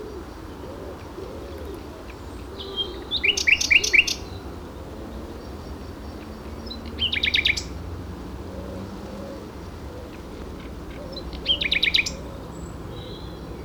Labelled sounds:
Common Nightingale (Luscinia megarhynchos)
- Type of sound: song